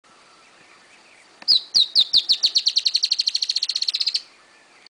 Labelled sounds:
Dusky-tailed Antbird (Drymophila malura)
- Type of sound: song
- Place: Santa Bárbara - MG. Caraça, Brazil
- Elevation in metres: 1100
- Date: 2008-10-11 09:10